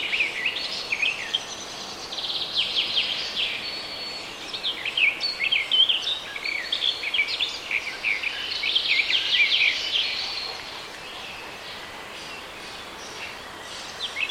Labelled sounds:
Black Woodpecker (Dryocopus martius)
- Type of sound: song